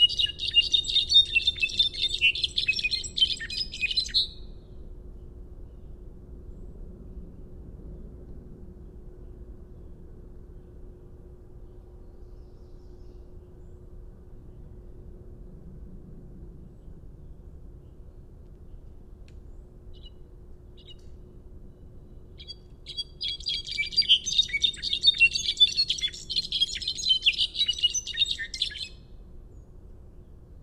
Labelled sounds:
Brown-backed Solitaire (Myadestes occidentalis)
- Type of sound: song